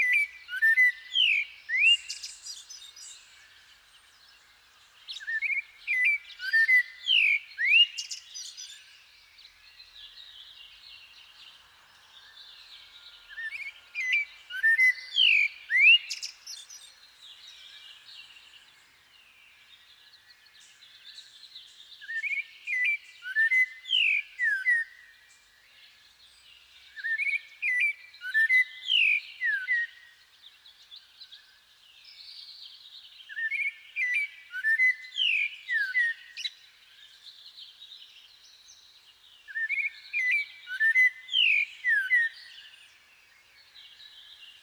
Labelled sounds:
Clay-colored Thrush (Turdus grayi)